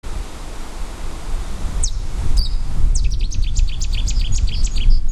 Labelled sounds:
Cetti's Warbler (Cettia cetti)
- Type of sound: song
- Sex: male
- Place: parque del dragón, alcalá de guadaíra, sevilla, andalucía, Spain
- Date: 2014-02-28
- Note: A territorial male. Urban park with natural vegetation and a river with acuatic vegetation. Canto territorial de un macho. Gran parque fluvial con vegetación autóptona y vegetación riparia y acuática en las orillas del río